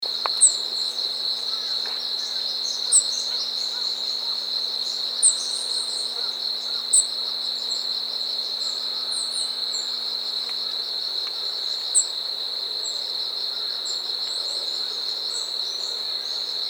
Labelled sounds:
Varied Tit (Sittiparus varius)
- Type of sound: call
- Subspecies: amamii
- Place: Yuwandake area, Amami Island, Japan
- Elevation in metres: 550
- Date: 2013-06-16 07:12
- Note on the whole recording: The tit is making the high-pitched calls through throughout this track